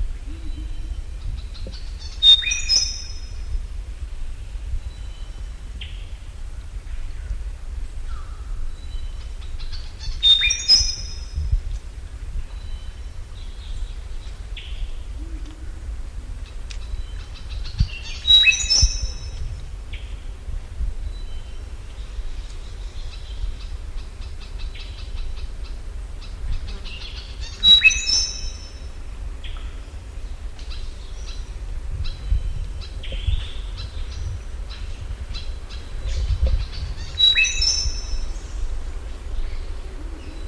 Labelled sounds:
White-bellied Thicket Fantail (Rhipidura leucothorax)
- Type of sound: song
- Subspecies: leucothorax
- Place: Amamapare, Freeport, Papua, Indonesia
- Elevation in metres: 10
- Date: 1997-01-24 10:06
- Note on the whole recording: one of three birds in undergrowth in mangrove